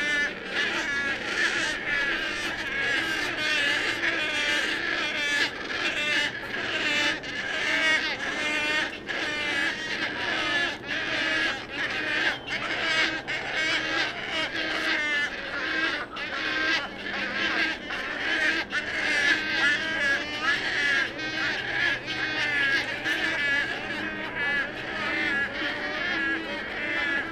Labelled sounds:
Wood Stork (Mycteria americana)
- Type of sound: call